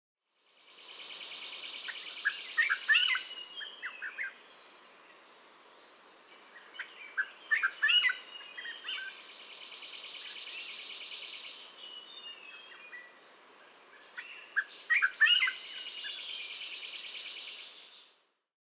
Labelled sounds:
Black-browed Greenbul (Arizelocichla fusciceps)